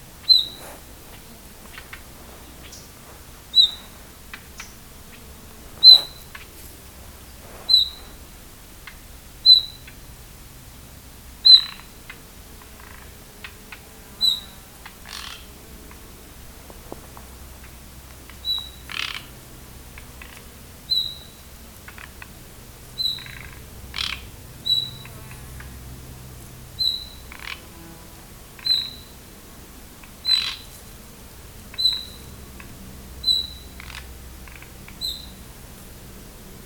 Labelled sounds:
Thrush Nightingale (Luscinia luscinia)
- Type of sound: call